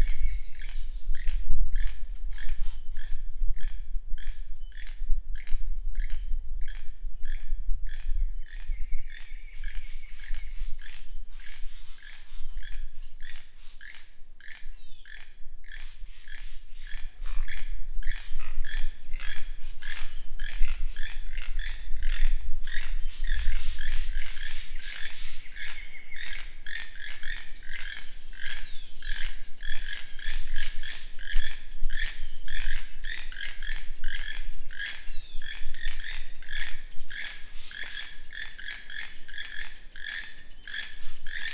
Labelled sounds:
Keel-billed Toucan (Ramphastos sulfuratus)
- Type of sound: song